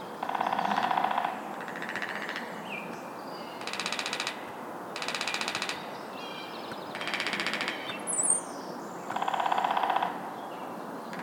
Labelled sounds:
Downy Woodpecker (Dryobates pubescens)
- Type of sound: drumming
- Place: Moose Hill Wildlife Sanctuary, Sharon, Norfolk County, Massachusetts, United States
- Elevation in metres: 110
- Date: 2016-05-09 06:46
- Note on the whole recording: Two birds drumming